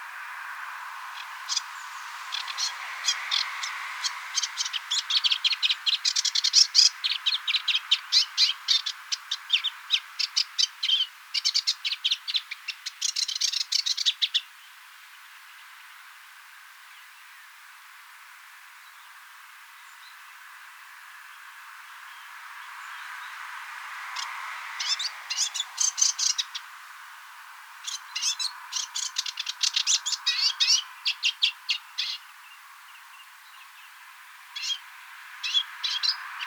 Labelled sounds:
Eastern Olivaceous Warbler (Iduna pallida)
- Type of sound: song